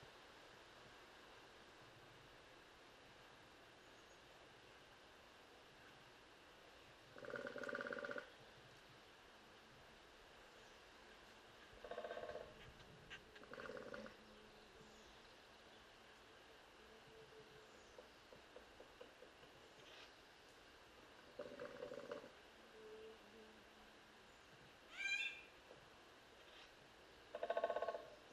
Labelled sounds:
Acorn Woodpecker (Melanerpes formicivorus)